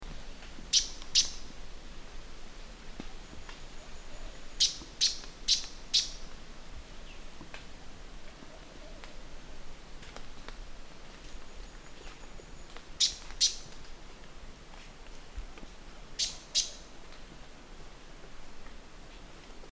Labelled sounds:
Wedge-billed Woodcreeper (Glyphorynchus spirurus)
- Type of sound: call
- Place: Saracá Taquera National Forest, State of Pará, Brazil
- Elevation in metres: 170
- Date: 2020-11-08 09:00